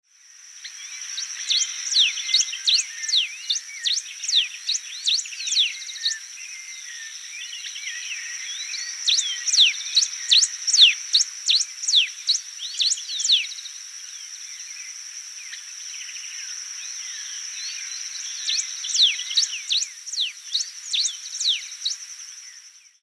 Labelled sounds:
Black-and-rufous Warbling Finch (Poospiza nigrorufa)
- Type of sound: song
- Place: Otamendi, Buenos Aires, Argentina
- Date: 2001-11-19